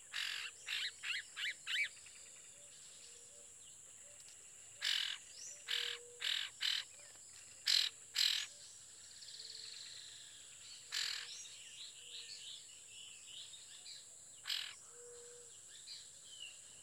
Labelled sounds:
Black-capped Donacobius (Donacobius atricapilla)